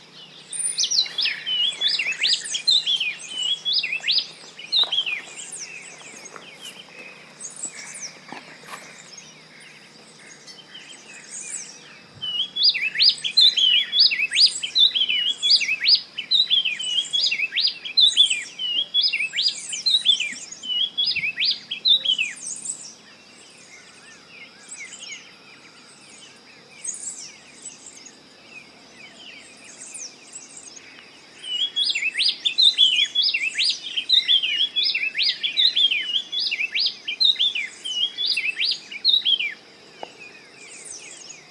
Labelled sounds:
Speckle-breasted Wren (Pheugopedius sclateri)
- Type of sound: song
- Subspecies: sclateri
- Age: adult
- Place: Las Pirias District (near Jaén), Jaén, Cajamarca, Peru
- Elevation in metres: 850
- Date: 2022-11-18 07:00